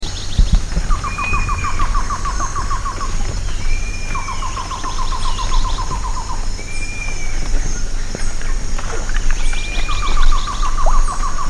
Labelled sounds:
Cocha Antshrike (Thamnophilus praecox)
- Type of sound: song
- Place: Sani lodge, Napo, Ecuador
- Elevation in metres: 200
- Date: 2009-07-07 7:20
- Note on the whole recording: Both male and female after playback